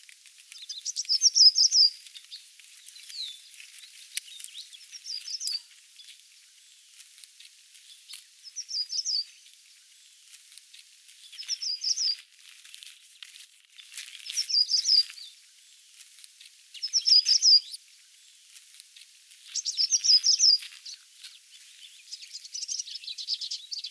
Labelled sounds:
Yellow-vented Eremomela (Eremomela flavicrissalis)
- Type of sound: song